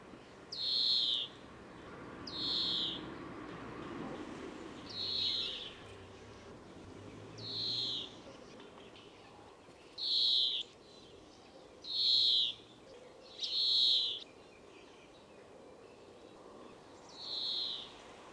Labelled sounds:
European Greenfinch (Chloris chloris)
- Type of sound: call
- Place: Arrondissement d'Avranches (near Jullouville), Manche, Normandie, France
- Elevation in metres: 90
- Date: 2023-07-26 07:45